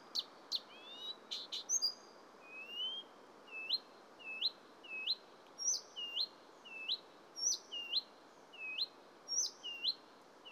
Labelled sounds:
Blyth's Reed Warbler (Acrocephalus dumetorum)
- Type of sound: song